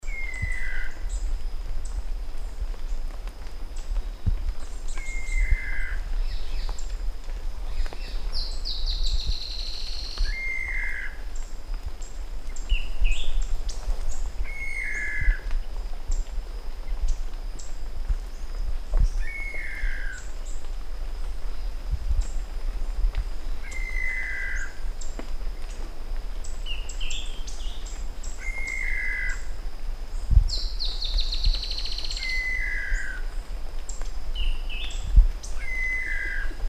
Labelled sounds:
Giant Antshrike (Batara cinerea)
- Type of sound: call
- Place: Parque Estadual Intervales, SP, Brazil
- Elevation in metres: 800
- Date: 2008-04-07 09:45